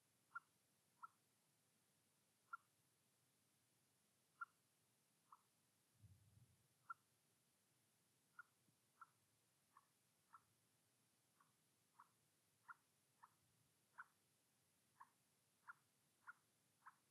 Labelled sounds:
White-tailed Ptarmigan (Lagopus leucura)